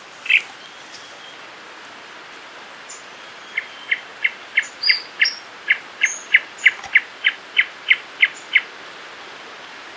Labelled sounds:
Southern White-fringed Antwren (Formicivora grisea)
- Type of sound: song
- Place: Porto Franco, Maranhão Ecopousada Brasil, Brazil
- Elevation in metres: 280
- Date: 2019-07-13 14:27